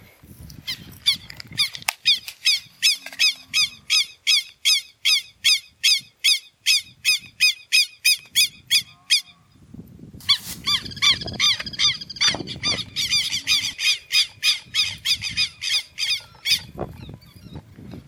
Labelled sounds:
Southern Lapwing (Vanellus chilensis)
- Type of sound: alarm call
- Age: adult
- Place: Taquaral de Goiás, Taquaral de Goiás, Goiás, Brazil
- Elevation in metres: 750
- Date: 2022-01-27 10:28